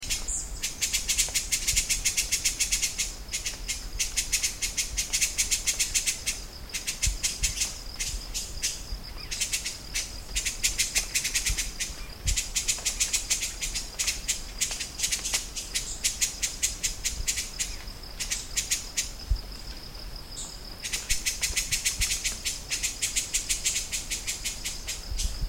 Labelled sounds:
Red-crowned Ant Tanager (Habia rubica)
- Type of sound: call
- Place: Agrião, Parque Nacional da Serra do Itajaí, Presidente Nereu, Santa Catarina, Brazil
- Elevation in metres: 440
- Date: 2009-04-08